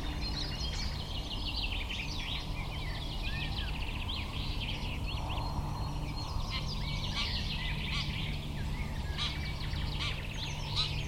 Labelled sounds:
Red-backed Shrike (Lanius collurio)